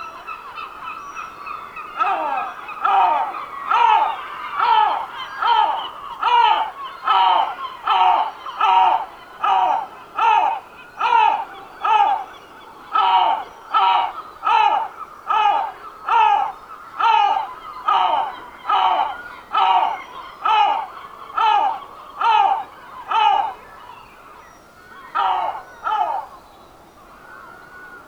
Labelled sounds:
Yellow-legged Gull (Larus michahellis)
- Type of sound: call
- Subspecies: lusitanicus
- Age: adult, nestling
- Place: Peniche, Leiria District, Portugal
- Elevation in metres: 10
- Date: 2023-07-20 19:00